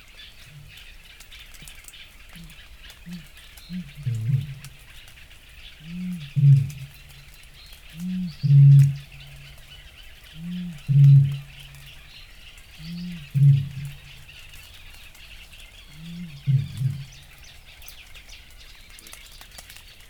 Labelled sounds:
Eurasian Bittern (Botaurus stellaris)
- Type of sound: song